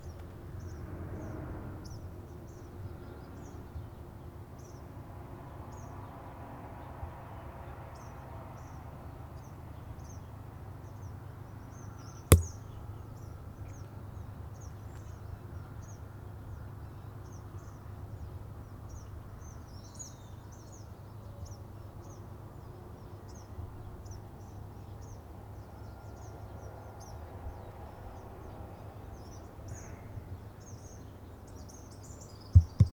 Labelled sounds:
Eastern Kingbird (Tyrannus tyrannus)
- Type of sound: call
- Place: Cut Bank, Glacier County, Montana, United States
- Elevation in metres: 1100
- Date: 2016-08-16 07:05